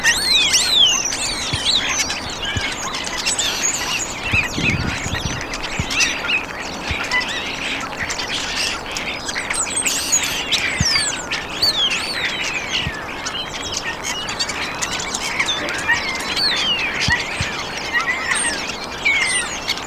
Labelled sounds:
Common Starling (Sturnus vulgaris)
- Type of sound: call
- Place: Arrondissement de Lille (near Villeneuve-d'Ascq), Nord, Hauts-de-France, France
- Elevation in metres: 30
- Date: 2024-01-07 11:30